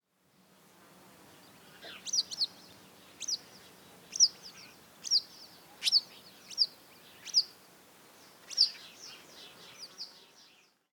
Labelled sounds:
Western Yellow Wagtail (Motacilla flava)
- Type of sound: call, flight call
- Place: Gmina Goniądz (near Wroceń), Powiat moniecki, Podlaskie, Poland
- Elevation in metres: 120
- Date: 2021-07-15 06:20